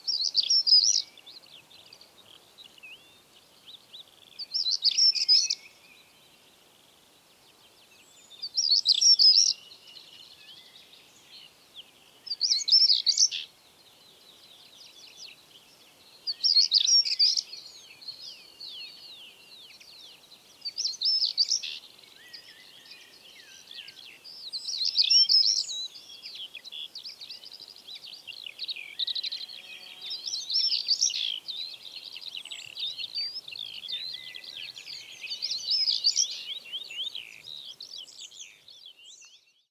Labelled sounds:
European Stonechat (Saxicola rubicola)
- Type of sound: song